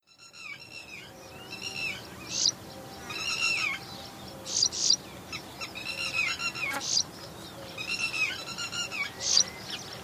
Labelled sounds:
Delicate Prinia (Prinia lepida)
- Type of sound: song
- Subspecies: carpenteri
- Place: Abu Dhabi, Abu Dhabi, United Arab Emirates
- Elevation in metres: 0
- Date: 2018-04-26 07:30